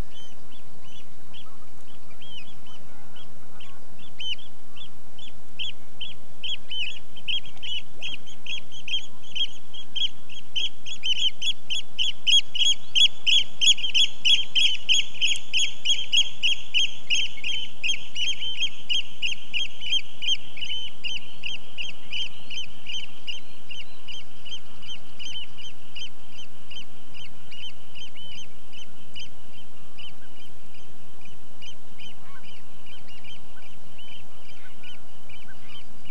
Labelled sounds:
Eurasian Oystercatcher (Haematopus ostralegus)
- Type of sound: nocturnal flight call